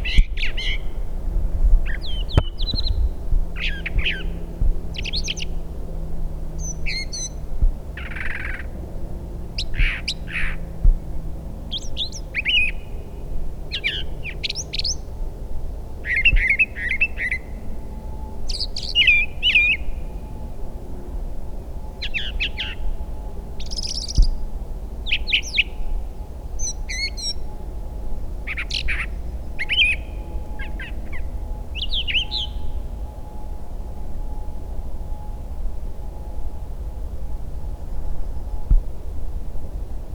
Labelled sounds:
Brown Thrasher (Toxostoma rufum)
- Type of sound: song